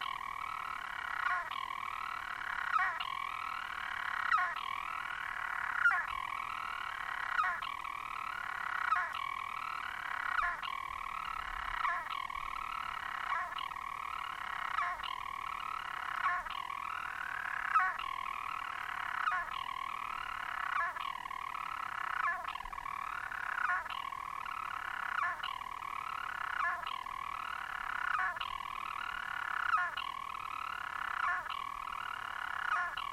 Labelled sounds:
European Storm Petrel (Hydrobates pelagicus)
- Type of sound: song